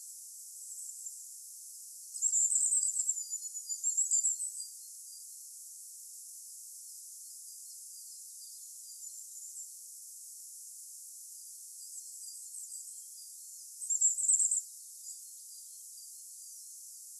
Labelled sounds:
Common Firecrest (Regulus ignicapilla)